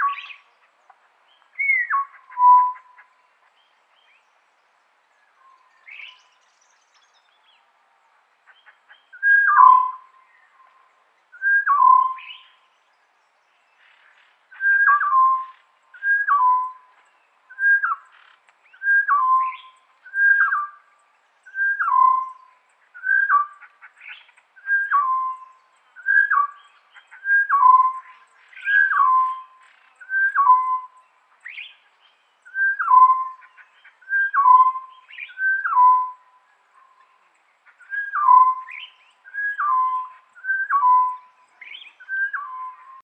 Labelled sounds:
East Coast Boubou (Laniarius sublacteus)
- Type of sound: duet